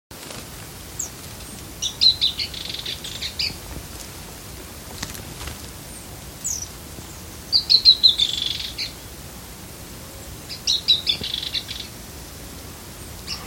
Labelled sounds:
Russet-mantled Softtail (Thripophaga berlepschi)
- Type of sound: song
- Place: Rio Chido Trail, San Lorenzo, Peru
- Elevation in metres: 3000
- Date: 2017-07-31 10:14